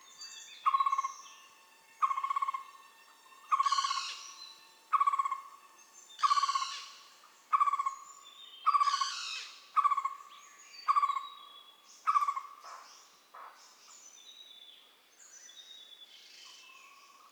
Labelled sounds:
Blue-throated Barbet (Psilopogon asiaticus)